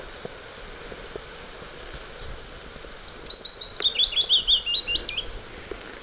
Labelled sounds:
Willow Warbler (Phylloscopus trochilus)
- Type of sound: song
- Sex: male
- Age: adult
- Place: Wavrans-sur-l'Aa - Pas-de-Calais, France
- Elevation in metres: 100
- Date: 2020-05-15 16:30